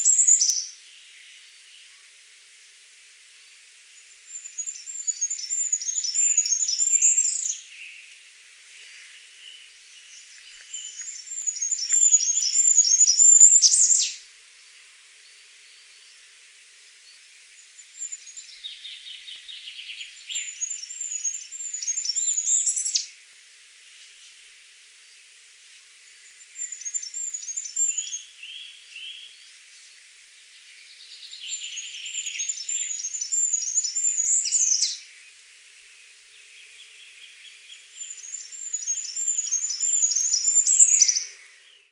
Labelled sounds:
Goldcrest (Regulus regulus)
- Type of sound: song